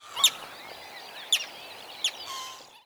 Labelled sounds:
Arctic Tern (Sterna paradisaea)
- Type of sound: alarm call, flight call
- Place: Coastal meadows near Põgari-Sassi, Estonia
- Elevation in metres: 0
- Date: 2021-06-04 08:00
- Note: Kit. HPF